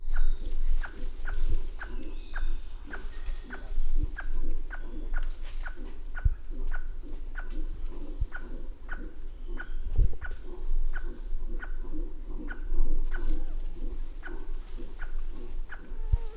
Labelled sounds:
White-tailed Trogon (Trogon chionurus)
- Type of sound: song
- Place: Antioquia, Yondo (Casabe), Hacienda San Bartolo, Borde de bosque, Colombia
- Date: 2012-12-19 16:39